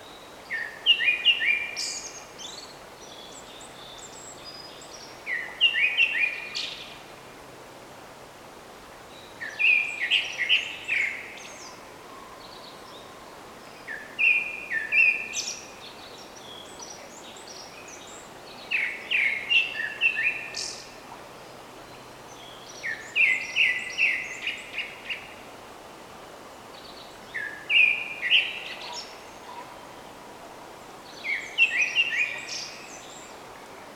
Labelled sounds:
Grey-backed Thrush (Turdus hortulorum)
- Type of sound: song